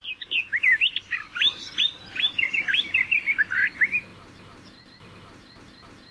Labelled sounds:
Eastern Orphean Warbler (Curruca crassirostris)
- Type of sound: song
- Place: Isikli, Turkey
- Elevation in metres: 1100
- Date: 2007-06-02 07:00